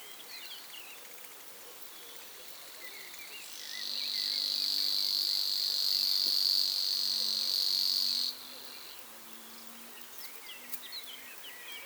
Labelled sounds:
Savi's Warbler (Locustella luscinioides)
- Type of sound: alarm call, call, song
- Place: Gif-sur-Yvette, Essonne, Île-de-France, France
- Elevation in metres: 70
- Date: 2020-05-27 22:00